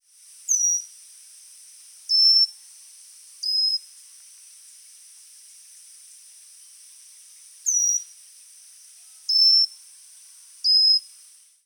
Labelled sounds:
Pygmy Cupwing (Pnoepyga pusilla)
- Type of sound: call
- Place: Cisarua, Bogor Regency, West Java, Indonesia
- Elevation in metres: 1300
- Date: 2023-06-24 14:00